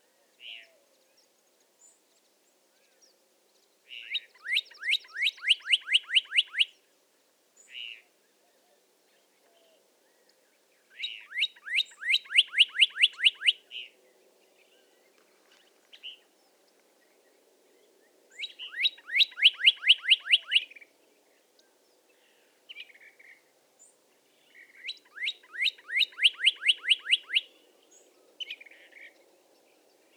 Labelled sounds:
Pyrrhuloxia (Cardinalis sinuatus)
- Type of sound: song